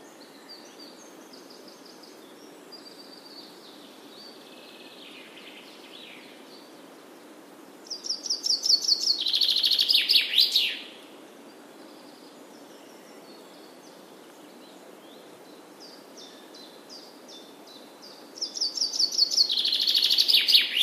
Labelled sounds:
Common Chaffinch (Fringilla coelebs)
- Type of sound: song